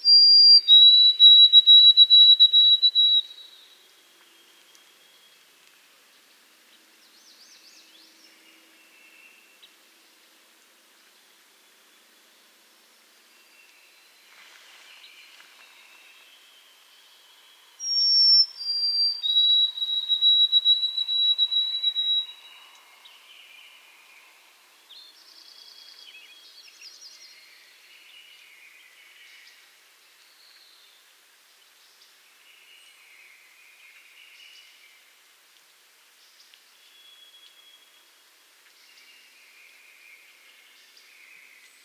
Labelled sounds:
White-throated Sparrow (Zonotrichia albicollis)
- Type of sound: song